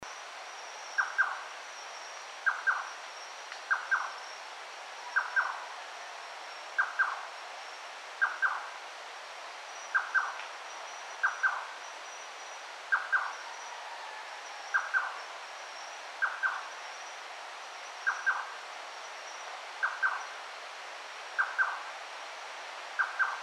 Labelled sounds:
Philippine Nightjar (Caprimulgus manillensis)
- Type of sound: song
- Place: Nug-As Forest, Alcoy, Cebu, Central Visayas, Philippines
- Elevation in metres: 750
- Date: 2020-03-02 05:04